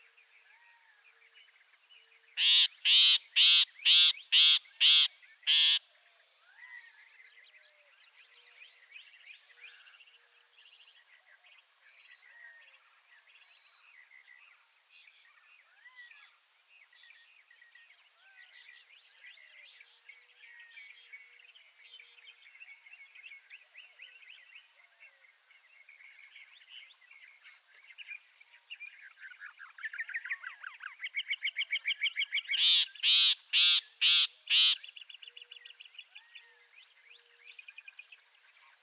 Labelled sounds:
Loggerhead Shrike (Lanius ludovicianus)
- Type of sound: call